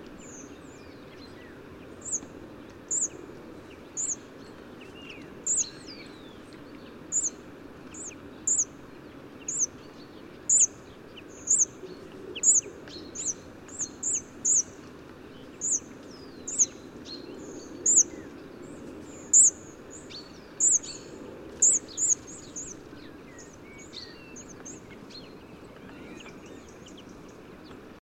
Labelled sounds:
Hawfinch (Coccothraustes coccothraustes)
- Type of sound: call